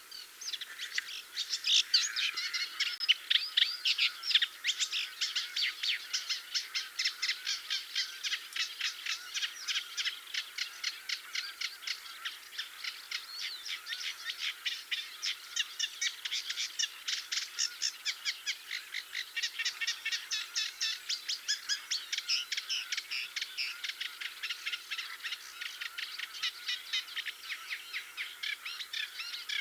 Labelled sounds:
Eurasian Reed Warbler (Acrocephalus scirpaceus)
- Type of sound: song
- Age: adult
- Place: Parc Natural El Fondo d'Elx-Crevillent, Spain
- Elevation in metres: 0
- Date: 2023-04-17 07:00
- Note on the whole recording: Reed/tall grass in wetland area